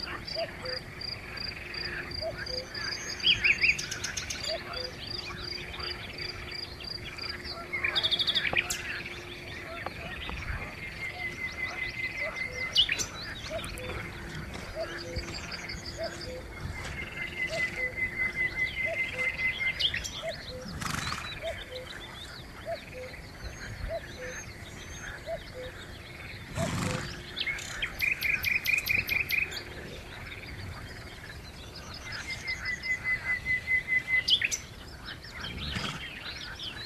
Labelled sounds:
Common Nightingale (Luscinia megarhynchos)
- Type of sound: song